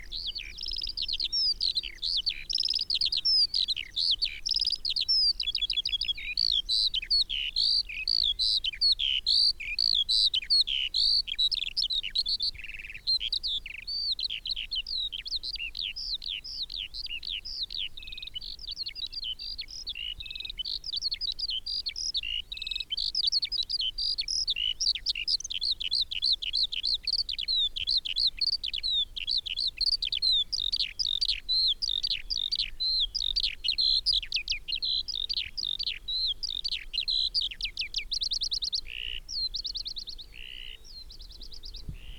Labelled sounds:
Eurasian Skylark (Alauda arvensis)
- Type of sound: song
- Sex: male
- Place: Ryedale District (near Helperthorpe), North Yorkshire, England, United Kingdom
- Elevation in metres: 80
- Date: 2011-07-02 06:02